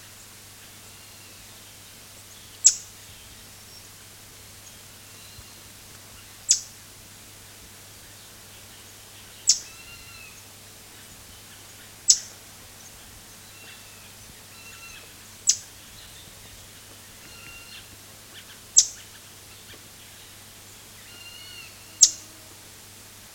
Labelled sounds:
Pygmy Cupwing (Pnoepyga pusilla)
- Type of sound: call